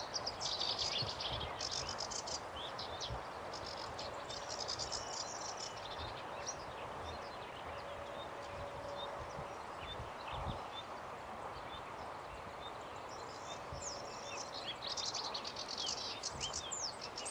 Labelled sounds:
Sedge Warbler (Acrocephalus schoenobaenus)
- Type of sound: song